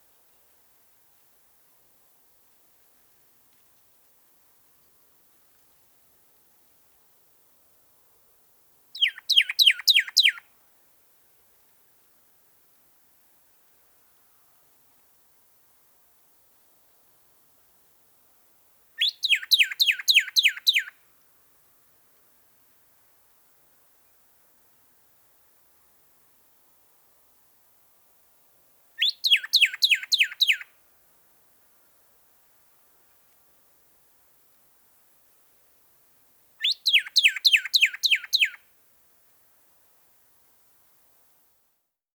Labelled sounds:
Pyrrhuloxia (Cardinalis sinuatus)
- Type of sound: song